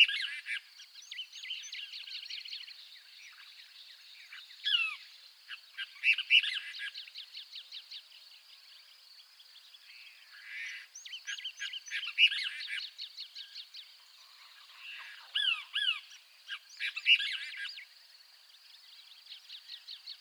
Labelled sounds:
Cassin's Kingbird (Tyrannus vociferans)
- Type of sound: dawn song